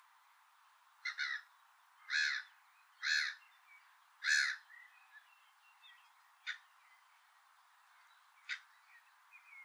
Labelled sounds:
Black-headed Gull (Chroicocephalus ridibundus)
- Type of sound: call
- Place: Husareneck (near Königs Wusterhausen), Brandenburg, Germany
- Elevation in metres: 30
- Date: 2020-06-10 05:08